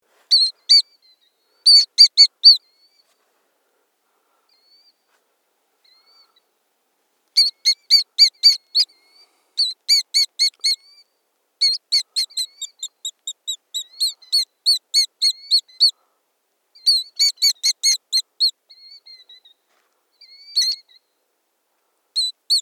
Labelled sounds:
Killdeer (Charadrius vociferus)
- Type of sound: call
- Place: Cottonwood Canyon, Las Animas Co., Colorado, United States
- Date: 2008-05-30 09:00
- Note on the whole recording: calls from a chick separated from it's mother